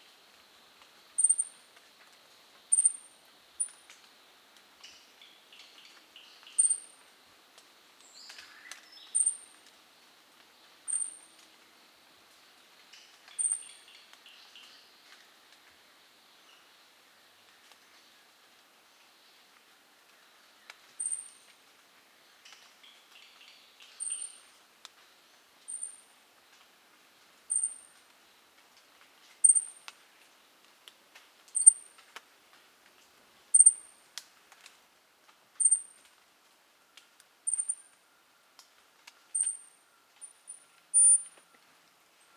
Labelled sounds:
Bornean Stubtail (Urosphena whiteheadi)
- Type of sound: song